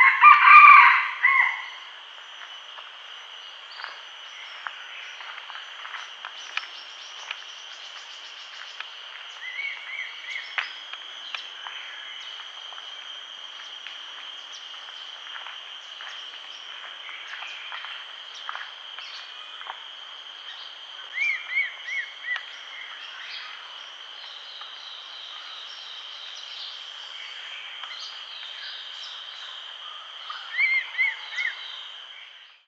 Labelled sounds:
Crested Serpent Eagle (Spilornis cheela)
- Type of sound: song